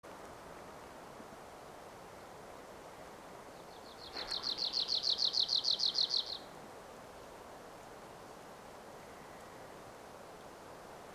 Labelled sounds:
Arctic Warbler (Phylloscopus borealis)
- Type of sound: song
- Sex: male
- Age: adult
- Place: Momskiy Natsional'nyy Ulus, Sakha Republic, Russian Federation
- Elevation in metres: 440
- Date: 2021-06-10 09:00